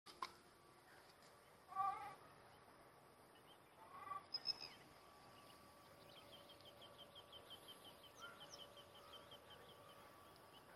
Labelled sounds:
Black-headed Ibis (Threskiornis melanocephalus)
- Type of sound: alarm call
- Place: Pimprisekam, Jalgaon, Maharashtra, India
- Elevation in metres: 190
- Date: 2017-03-04